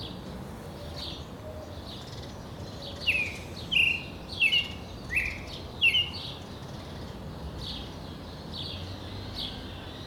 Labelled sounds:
Creamy-bellied Thrush (Turdus amaurochalinus)
- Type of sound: song